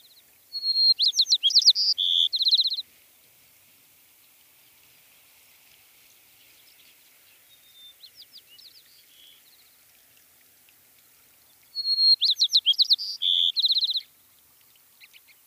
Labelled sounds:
White-crowned Sparrow (Zonotrichia leucophrys)
- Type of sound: song